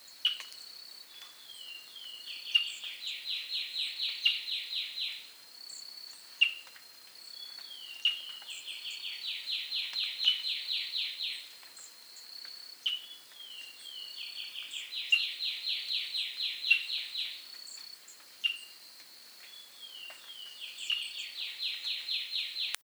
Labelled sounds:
Slaty Bristlefront (Merulaxis ater)
- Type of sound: call